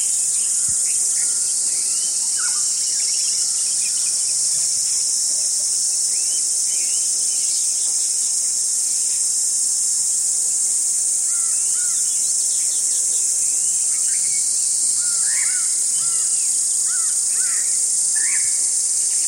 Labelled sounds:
Black-hooded Oriole (Oriolus xanthornus)
- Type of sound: call